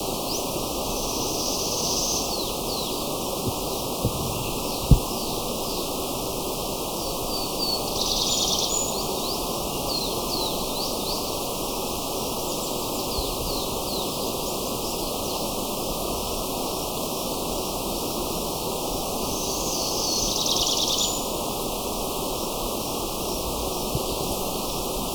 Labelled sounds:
Cinnamon Bracken Warbler (Bradypterus cinnamomeus)
- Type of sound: song
- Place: Chita Forest, southern Udzungwa Scarp (btw Funo and Suni camps), Tanzania
- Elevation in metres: 1368
- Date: 2019-07-09 12:14